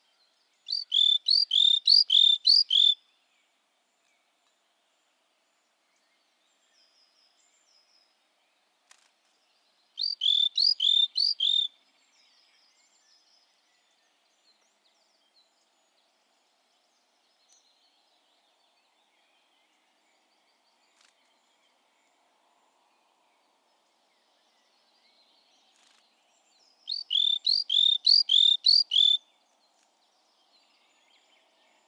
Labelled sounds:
Great Tit (Parus major)
- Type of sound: song
- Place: Lilla Homsjön, Borlänge, Dalarna, Sweden
- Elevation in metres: 110
- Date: 2020-05-21 03:52